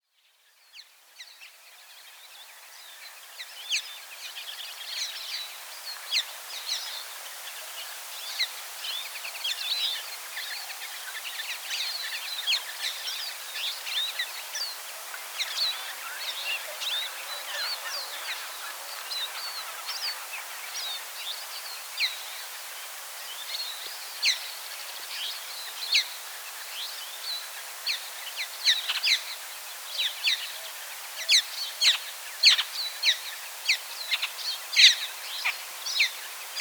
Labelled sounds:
Austral Blackbird (Curaeus curaeus)
- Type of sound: call
- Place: Quebrada del Cepillo, Chile
- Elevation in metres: 220
- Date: 2021-08-15 16:30
- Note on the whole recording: ZOOM0002_Tr1 - Tordo austral - llamados colectivos.wav